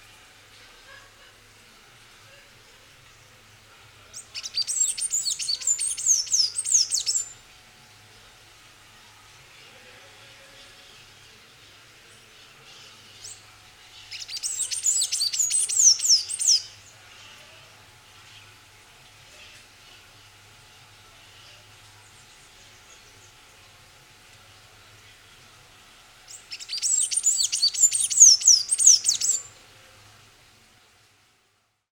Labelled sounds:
Palm Tanager (Thraupis palmarum)
- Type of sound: song